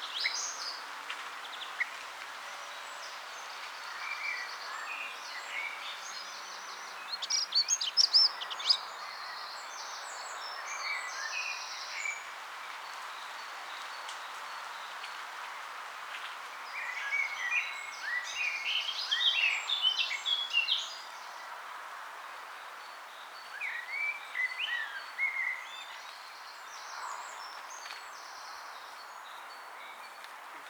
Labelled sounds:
European Bee-eater (Merops apiaster)
- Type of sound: call